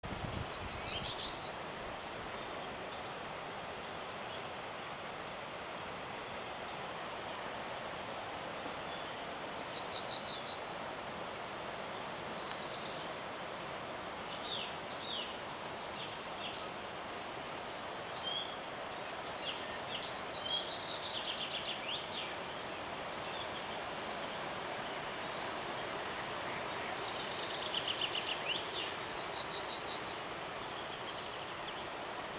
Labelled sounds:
Yellowhammer (Emberiza citrinella)
- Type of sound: song
- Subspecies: erythrogenys
- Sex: male
- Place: Kuvandyksky District, Orenburgskaya oblast, Russian Federation
- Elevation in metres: 500
- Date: 2014-05-19 08:00